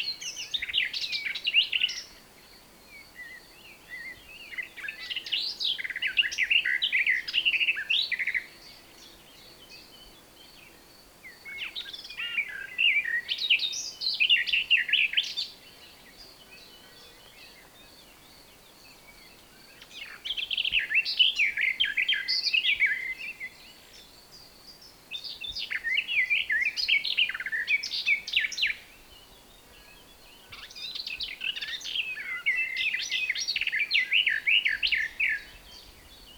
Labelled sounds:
Garden Warbler (Sylvia borin)
- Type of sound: song